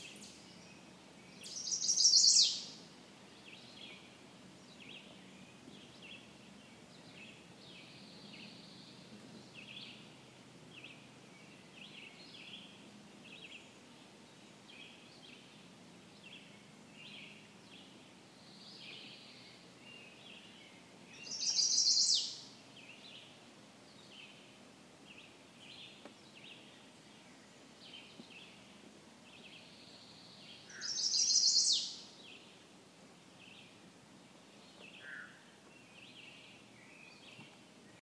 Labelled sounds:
Chestnut-sided Warbler (Setophaga pensylvanica)
- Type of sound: song